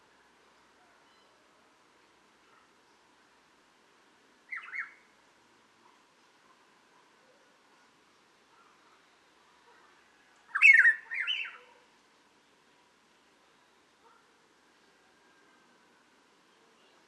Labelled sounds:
Ethiopian Oriole (Oriolus monacha)